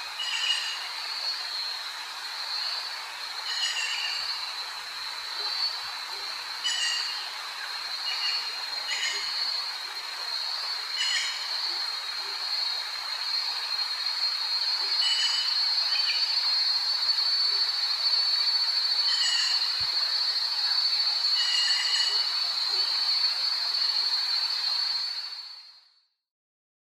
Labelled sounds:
Black-chested Jay (Cyanocorax affinis)
- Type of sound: call